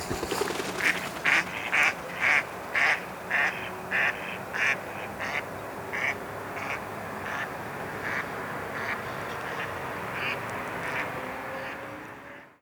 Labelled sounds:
Mallard (Anas platyrhynchos)
- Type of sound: flight call
- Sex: female, male
- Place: Moissan (near Albi), Tarn, Occitanie, France
- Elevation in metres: 180
- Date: 2020-01-27 13:00
- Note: 2 birds flushed. The female's in the foreground, the male's in the background. High-pass filtered (250Hz, 6dB)